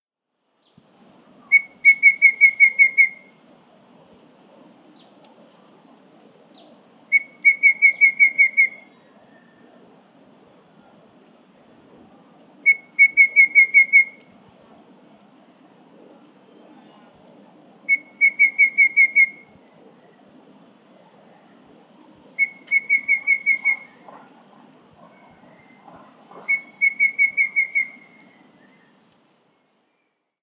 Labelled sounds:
Golden Babbler (Cyanoderma chrysaeum)
- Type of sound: call
- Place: Padamchey, East Sikkim, Sikkim, India
- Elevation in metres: 1000
- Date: 2022-04-27 17:00